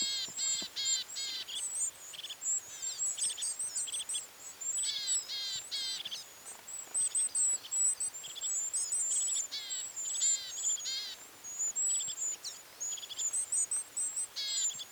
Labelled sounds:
European Crested Tit (Lophophanes cristatus)